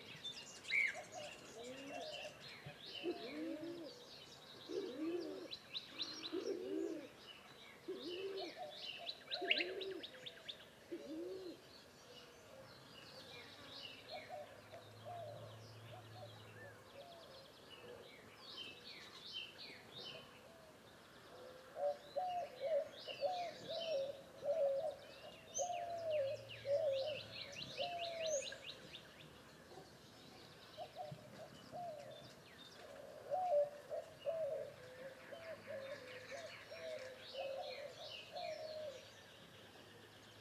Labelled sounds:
Band-tailed Pigeon (Patagioenas fasciata)